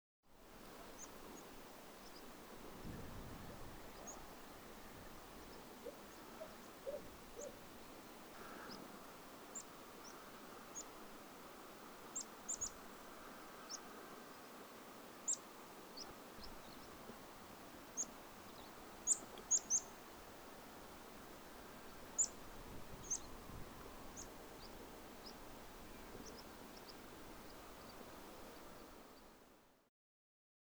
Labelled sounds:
Meadow Pipit (Anthus pratensis)
- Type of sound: flight call
- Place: Działdowo, działdowski, Warmińsko-Mazurskie, Poland
- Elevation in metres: 150
- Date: 2020-10-20 10:00